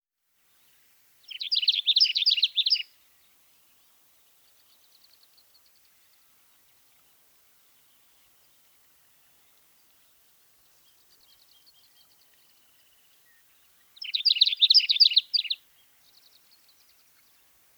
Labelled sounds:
Bell's Sparrow (Artemisiospiza belli)
- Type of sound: song
- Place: Proctor Valley Rd, San Diego County, California, United States
- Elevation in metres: 170
- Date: 2023-04-01 07:09